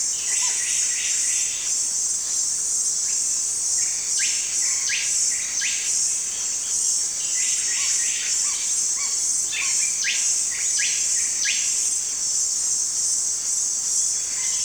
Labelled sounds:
Common Square-tailed Drongo (Dicrurus ludwigii)
- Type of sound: call
- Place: Ukami Forest, Udzungwa Mts, Iringa Region, Tanzania
- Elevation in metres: 1140
- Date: 2003-02-25
- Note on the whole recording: 'Mt. squirrel' in the background - need some one to work one these squirrels - pretty complex (most likely Heliosciurus undulatus - according to Thorington et al. 2012). We need a site like XC for mammals and for frogs!!